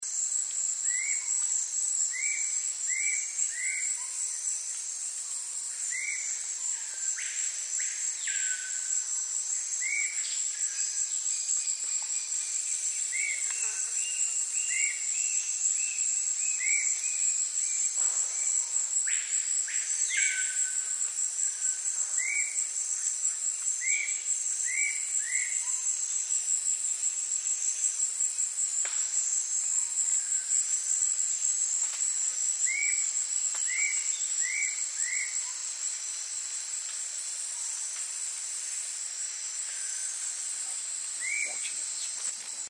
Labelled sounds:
White-fronted Manakin (Lepidothrix serena)
- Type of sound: song
- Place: ZF3, Km 41, Manaus, Brazil
- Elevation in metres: 130
- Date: 2015-09-09 16:30
- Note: Response to playback from a bird about 1-2m up in dense understory (many palms) in terra firme forest. Bret Whitney recording simultaneously